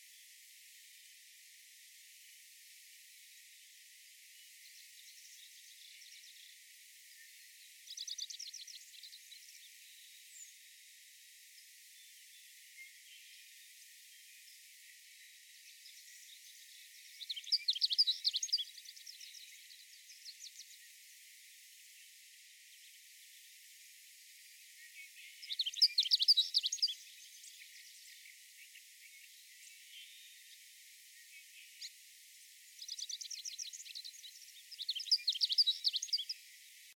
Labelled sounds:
Bell's Sparrow (Artemisiospiza belli)
- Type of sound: song